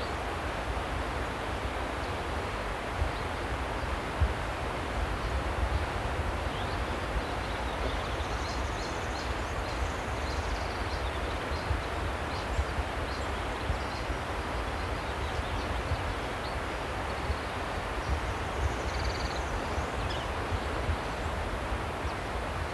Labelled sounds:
Mouse-colored Tyrannulet (Phaeomyias murina)
- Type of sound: call